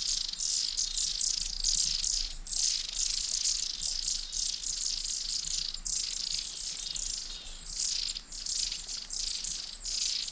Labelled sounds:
Long-tailed Tit (Aegithalos caudatus)